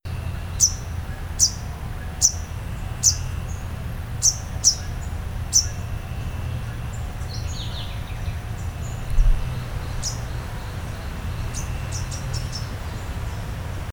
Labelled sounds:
Chestnut-capped Warbler (Basileuterus delattrii)
- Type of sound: call
- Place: El Valle de Antón, Coclé Province, Panama
- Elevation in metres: 600
- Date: 2017-09-25 08:19